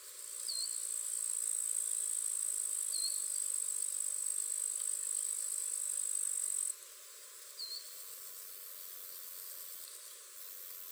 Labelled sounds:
Coal Tit (Periparus ater)
- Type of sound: call
- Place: Bobingen / Schwettinger -in Bayern, Germany
- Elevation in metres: 516
- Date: 2018-07-19